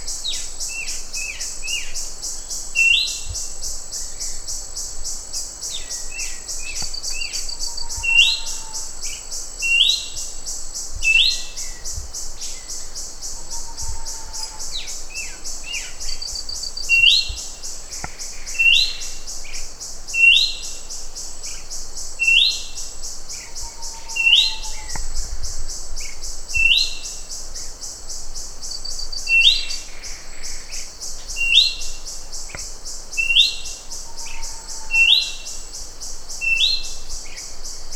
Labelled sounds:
Ferruginous Babbler (Pellorneum bicolor)
- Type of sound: call